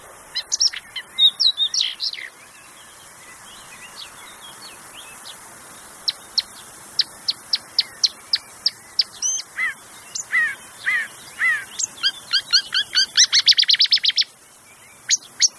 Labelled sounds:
Marsh Warbler (Acrocephalus palustris)
- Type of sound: song